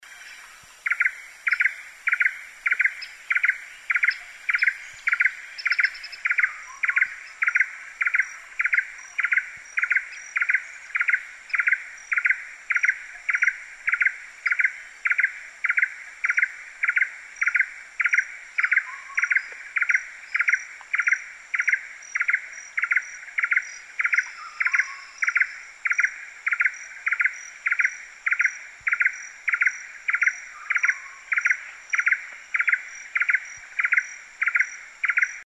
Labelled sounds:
Blue-eared Barbet (Psilopogon duvaucelii)
- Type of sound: song
- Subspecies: duvaucelii
- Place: Danum Valley Field Centre, Danum Valley, Sabah, Borneo, Malaysia
- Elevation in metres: 160
- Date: 2008-06-23